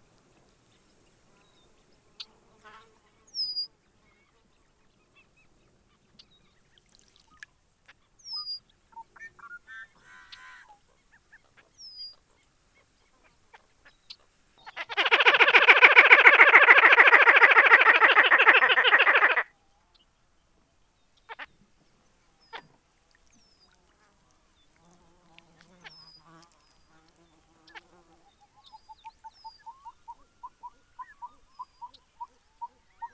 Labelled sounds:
Pied-billed Grebe (Podilymbus podiceps)
- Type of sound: call